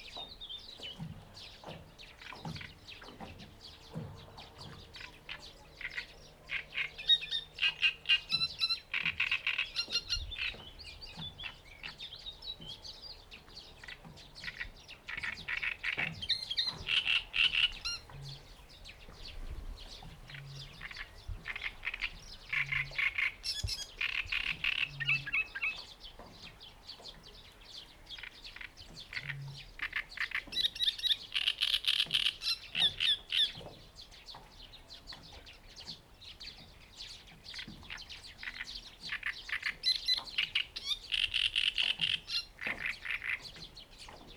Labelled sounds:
Great Reed Warbler (Acrocephalus arundinaceus)
- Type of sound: song